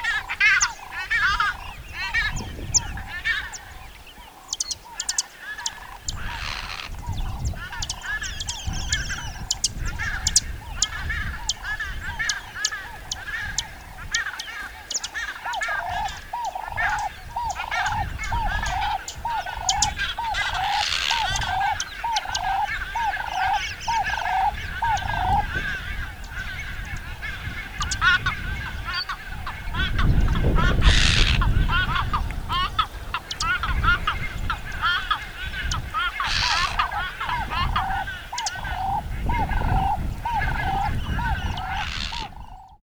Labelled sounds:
White-bellied Bustard (Eupodotis senegalensis)
- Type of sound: call